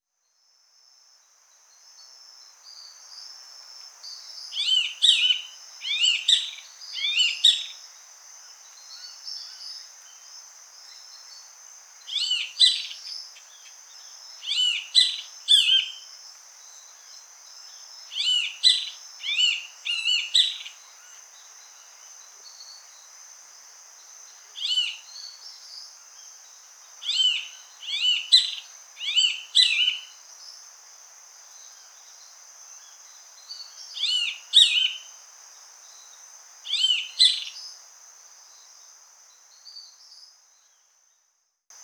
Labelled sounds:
Great Kiskadee (Pitangus sulphuratus)
- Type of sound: song
- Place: Las Lajas, near the beach, Panama
- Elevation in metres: 10
- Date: 2023-12-15 06:07